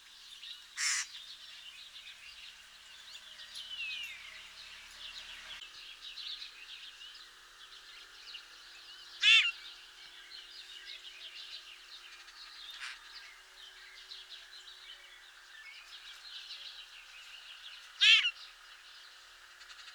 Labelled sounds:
Black-vented Oriole (Icterus wagleri)
- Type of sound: call, song
- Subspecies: wagleri
- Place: Oaxaca, San Augustin Etla, terreno de Golf, Mexico
- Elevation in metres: 1700
- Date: 2020-04-04 08:00
- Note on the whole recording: wildtronics mono amplified Tascam Dr05 audacity Normalized -10db Aufilter